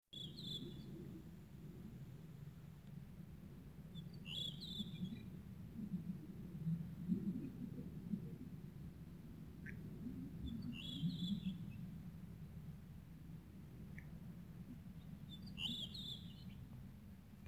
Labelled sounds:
Redwing (Turdus iliacus)
- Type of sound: song
- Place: Elverum, Hedmark, Norway
- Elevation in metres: 300
- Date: 2018-05-23 14:00